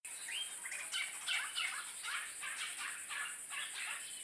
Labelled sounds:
Yellow-throated Leaflove (Atimastillas flavicollis)
- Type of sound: song
- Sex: male
- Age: adult
- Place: Mbam et Djerem National Park, WCS headquarters, Cameroon
- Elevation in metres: 850
- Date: 2019-03-13 06:00
- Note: At least two male heard on woodland savanna near the WCS hearquarters house